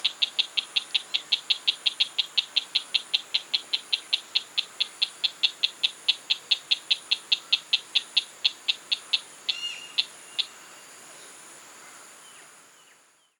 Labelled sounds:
Slaty-breasted Rail (Lewinia striata)
- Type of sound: call
- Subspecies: gularis
- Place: Bukit Gombak Park Community Garden (near Singapore), Singapore
- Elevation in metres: 40
- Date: 2024-01-01 15:00